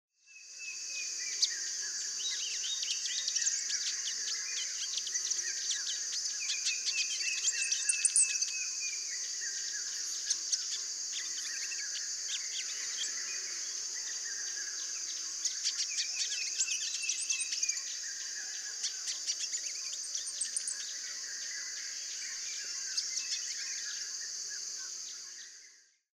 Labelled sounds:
Copper Sunbird (Cinnyris cupreus)
- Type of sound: song
- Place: Mad Man's crossing, Jimbe drainage, North-western province, Zambia
- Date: 2019-09-23 07:00